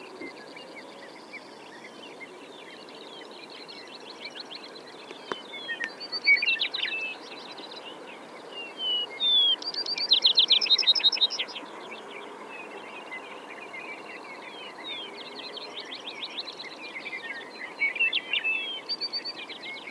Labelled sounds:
Vesper Sparrow (Pooecetes gramineus)
- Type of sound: song